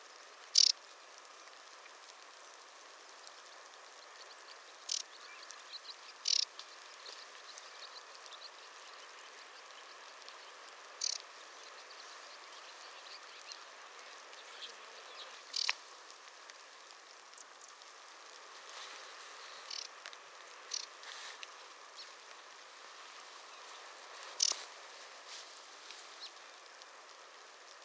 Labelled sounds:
Sedge Warbler (Acrocephalus schoenobaenus)
- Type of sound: call, flight call
- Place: Ouessant, Finistère, Bretagne, France
- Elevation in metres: 20
- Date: 2020-08-16 09:00